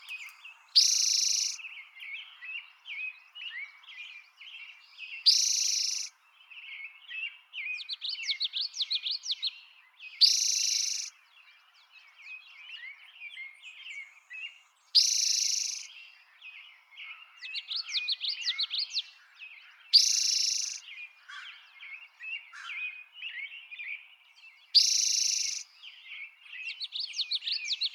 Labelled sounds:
Spotted Towhee (Pipilo maculatus)
- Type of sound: trill
- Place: Marymoor Park, King County, Washington, United States
- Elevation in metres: 10
- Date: 2017-04-16 05:30
- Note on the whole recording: Bird was perched low in a scrubby bush